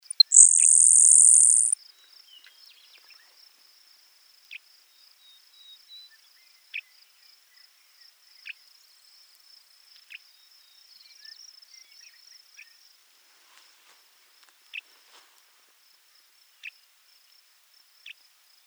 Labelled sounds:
Grasshopper Sparrow (Ammodramus savannarum)
- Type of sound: song
- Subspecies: perpallidus
- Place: Grasslands National Park of Canada (near Val Marie), Division No. 4, Saskatchewan, Canada
- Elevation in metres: 800
- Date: 2014-06-07 08:35
- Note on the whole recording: 5th recording of this individual; changing perches often, hence the many short cuts of this bird; singing from short shrubs in short-grass, hilly prairie; this bird was mugged or chased several times by other sparrows (Baird's, Brewer's), but mostly changed perches without obvious cause